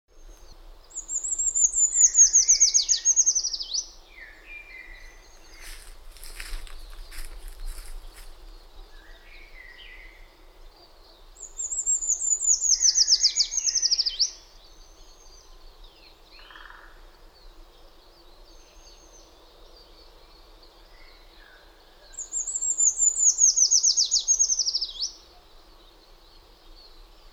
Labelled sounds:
Eurasian Treecreeper (Certhia familiaris)
- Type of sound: call, song
- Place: Gmina Lipowiec Kościelny, mławski, mazowieckie, Poland
- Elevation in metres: 170
- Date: 2017-03-08 06:00